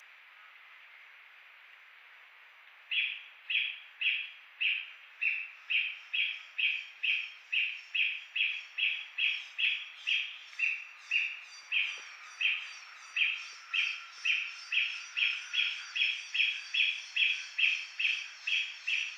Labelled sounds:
African Pied Hornbill (Lophoceros fasciatus)
- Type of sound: song
- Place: Shenge, Cemetary Forest, Sierra Leone
- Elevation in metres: 20
- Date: 2023-01-24 10:46